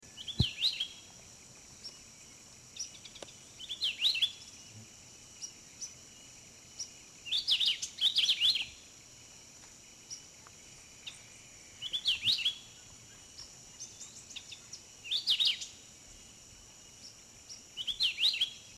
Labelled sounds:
Buff-cheeked Greenlet (Pachysylvia muscicapina)
- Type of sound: song
- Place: Manaus. INPA tower on ZF-2, Brazil
- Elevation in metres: 140
- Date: 2005-09-30 8:00